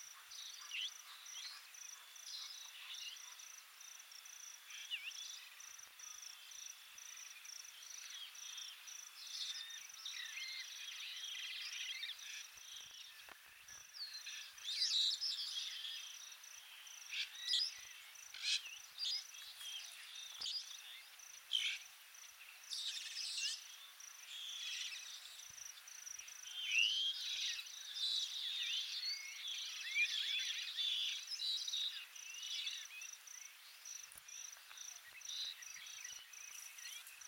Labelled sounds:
Senegal Parrot (Poicephalus senegalus)
- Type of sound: flight call